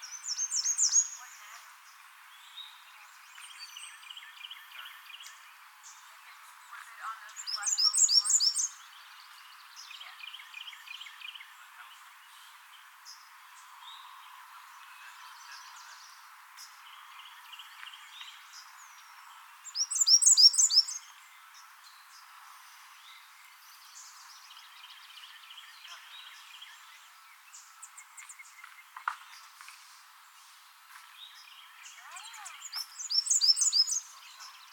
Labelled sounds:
American Redstart (Setophaga ruticilla)
- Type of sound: song